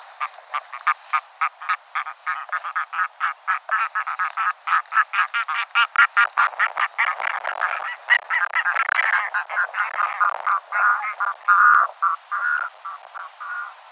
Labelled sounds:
Red-throated Loon (Gavia stellata)
- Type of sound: flight call
- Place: Slettnes, Norway
- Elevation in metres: 20
- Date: 2011-07-28 10:00